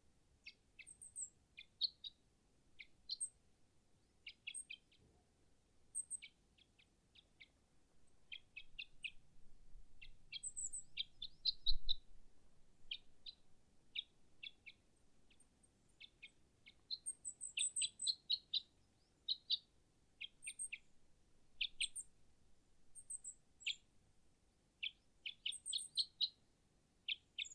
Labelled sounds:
Red Crossbill (Loxia curvirostra)